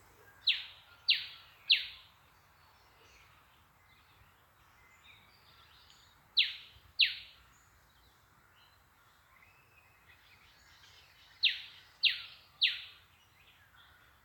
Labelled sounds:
Eastern Yellow Robin (Eopsaltria australis)
- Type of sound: call
- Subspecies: chrysorrhos
- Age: adult
- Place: Aspley, Brisbane City, Queensland, Australia
- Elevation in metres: 30
- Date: 2019-11-15 06:58
- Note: typical repetitive call